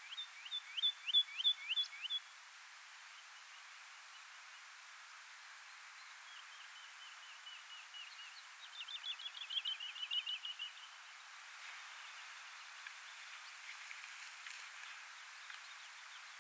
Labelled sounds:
Woodlark (Lullula arborea)
- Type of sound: display flight